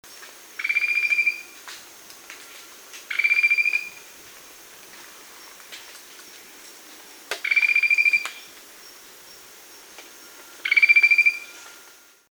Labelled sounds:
Zimmer's Tody-Tyrant (Hemitriccus minimus)
- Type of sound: song
- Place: Pousada Thaimaçu. Rio São Benedito, Brazil
- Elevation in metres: 180
- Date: 2003-04-08 07:14
- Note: Campinarana. Trees with thin trunks, max. 15 m tall, on white sand